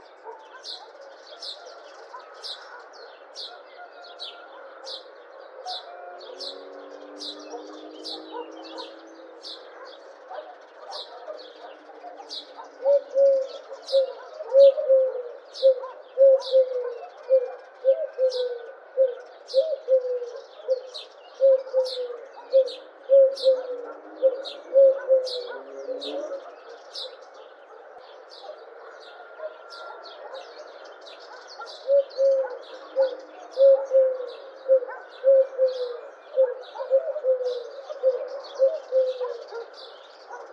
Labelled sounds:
Eurasian Collared Dove (Streptopelia decaocto)
- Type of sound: song